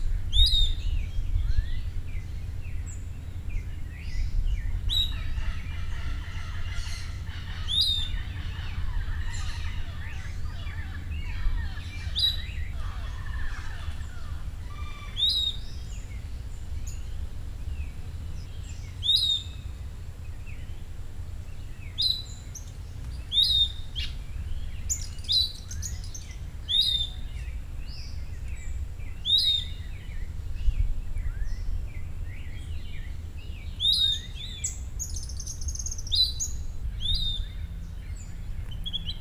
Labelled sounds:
Piratic Flycatcher (Legatus leucophaius)
- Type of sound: song
- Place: Gamboa, Colon province, Panama
- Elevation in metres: 60
- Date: 2017-03-25 07:20
- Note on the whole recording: Singing from various perches about 7 m from the ground